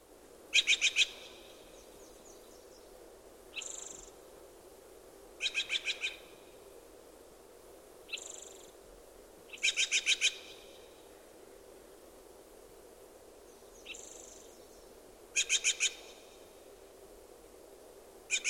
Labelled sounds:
Steller's Jay (Cyanocitta stelleri)
- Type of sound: call
- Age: adult
- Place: Leavenworth, Chelan County, Washington, United States
- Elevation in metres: 360
- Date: 1983-05-02 07:00